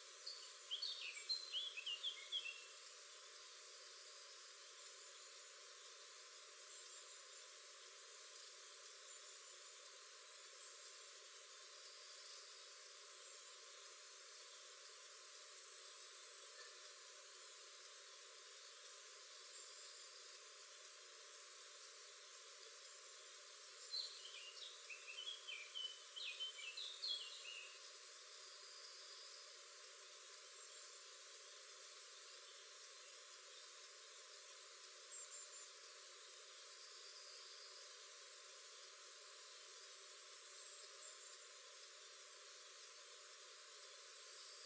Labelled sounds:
Eurasian Blackcap (Sylvia atricapilla)
- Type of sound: song